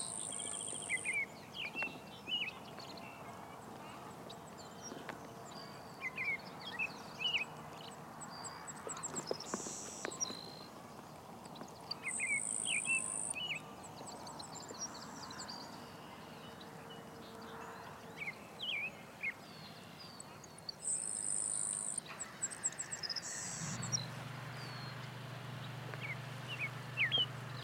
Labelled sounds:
Grasshopper Sparrow (Ammodramus savannarum)
- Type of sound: song